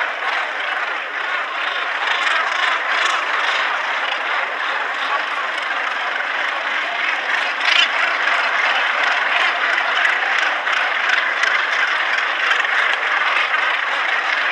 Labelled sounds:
Northern Gannet (Morus bassanus)
- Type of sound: call